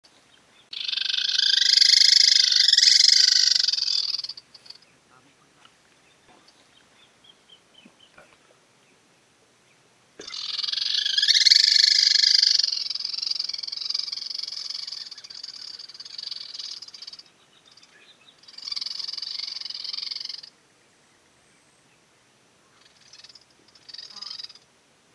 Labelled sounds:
Yellow-chinned Spinetail (Certhiaxis cinnamomeus)
- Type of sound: song
- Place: Fundação Bradesco, Formoso do Araguaia, Tocantins, Brazil
- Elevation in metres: 200
- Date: 2018-10-26 16:16
- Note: Curutié-do-cantão, espécie nova aguardando processo de descrição na literatura especializada. Curutié-do-cantão, a new species awaiting a description process in the specialized literature